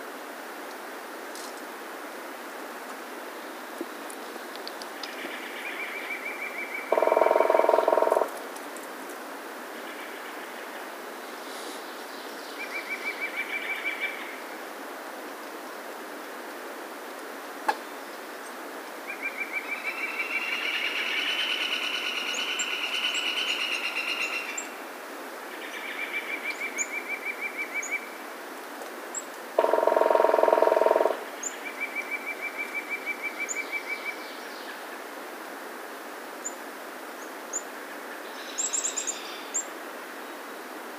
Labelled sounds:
Northern Flicker (Colaptes auratus)